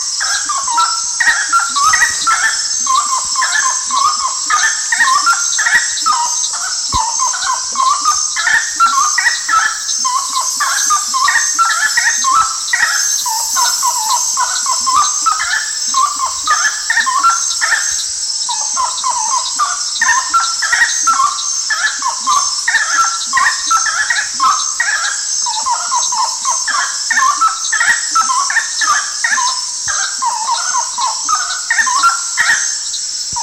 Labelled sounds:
Grey-cowled Wood Rail (Aramides cajaneus)
- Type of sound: song
- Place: Lower Rio Caura area, Bolivar, Venezuela
- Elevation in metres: 50
- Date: 1993-10-30
- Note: ID certainty 100%. (Archiv. tape 5 side A track 7 seq. A)